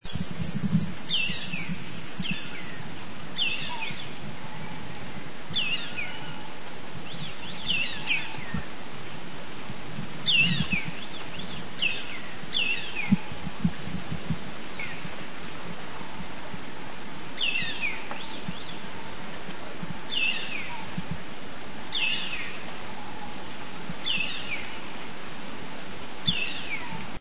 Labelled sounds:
Black Baza (Aviceda leuphotes)
- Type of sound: call
- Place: Mae Ping, Thailand
- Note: Two in display flight